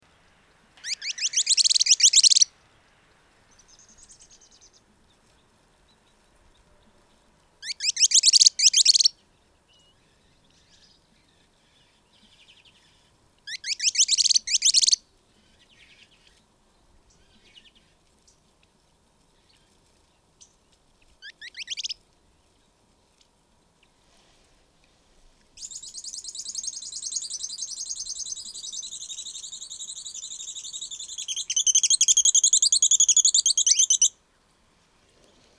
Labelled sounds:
Sharp-billed Canastero (Asthenes pyrrholeuca)
- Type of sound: call, song
- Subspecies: sordida
- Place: Chile Embalse El Yeso, Chile
- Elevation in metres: 2700
- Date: 2012-11-06 07:45